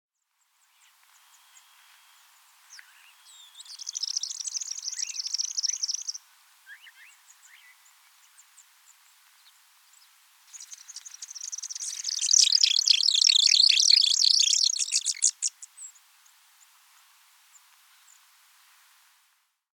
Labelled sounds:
White-winged Fairywren (Malurus leucopterus)
- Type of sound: call, song
- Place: Mount Wood Homestead area, Sturt NP, New South Wales, Australia
- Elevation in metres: 130
- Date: 2020-08-28 08:00